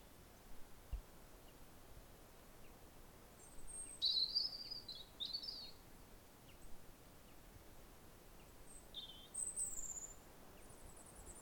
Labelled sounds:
European Robin (Erithacus rubecula)
- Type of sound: song